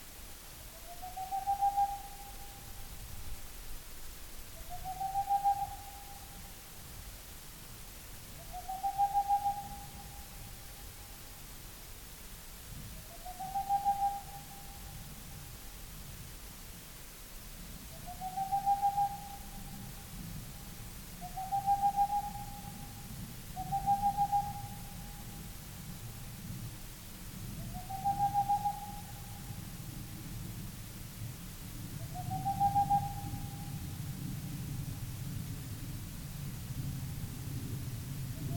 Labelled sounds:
Boreal Owl (Aegolius funereus)
- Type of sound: song